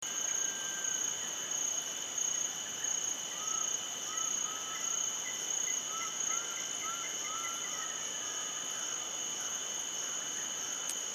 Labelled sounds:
Small-billed Tinamou (Crypturellus parvirostris)
- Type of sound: song
- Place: Porto Estrela, Mato Grosso, Brazil
- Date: 2017-08-28 18:00